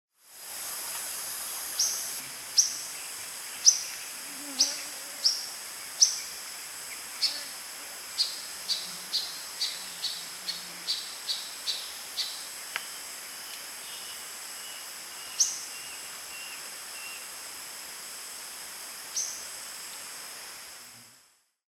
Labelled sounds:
Yellow-bellied Longbill (Toxorhamphus novaeguineae)
- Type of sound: call, calls
- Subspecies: novaeguineae
- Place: Upper Nena River, West Sepik Province, Papua New Guinea
- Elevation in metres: 425
- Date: 2009-12-07 07:30